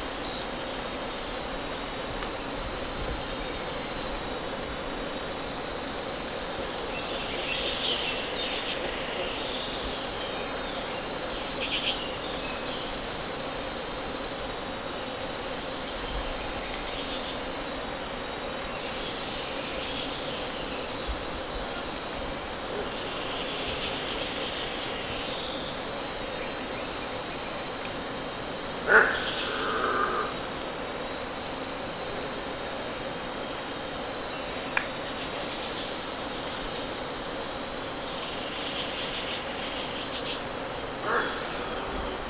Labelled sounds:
Palm-nut Vulture (Gypohierax angolensis)
- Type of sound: call